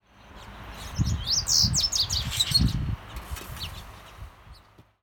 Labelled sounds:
Lazuli Bunting (Passerina amoena)
- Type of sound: song
- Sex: male
- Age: adult
- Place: Lyons, Boulder County, Colorado, United States
- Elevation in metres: 1700
- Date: 2020-05-02 13:52